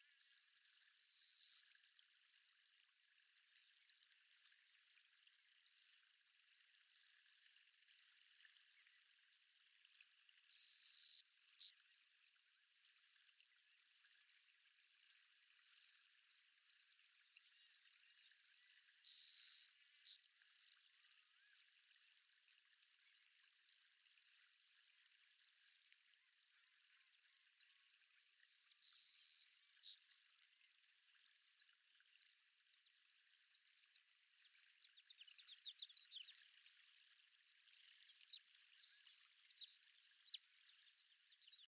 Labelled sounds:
Savannah Sparrow (Passerculus sandwichensis)
- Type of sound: song